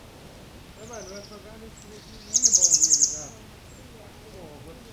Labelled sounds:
Grey Wagtail (Motacilla cinerea)
- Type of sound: call
- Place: Santo Estêvão, Tavira, Faro, Portugal
- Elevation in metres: 10
- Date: 2019-06-21 10:10